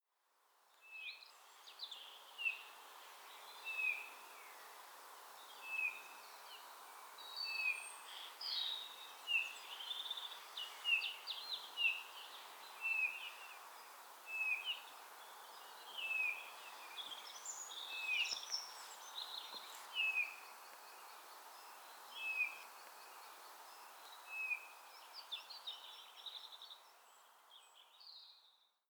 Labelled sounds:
Eurasian Bullfinch (Pyrrhula pyrrhula)
- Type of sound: song
- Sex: male
- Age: adult
- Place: Hoenderlosche Bos, Netherlands
- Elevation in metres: 60
- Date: 2022-04-11 07:06
- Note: Two males only 50 cm apart sometimes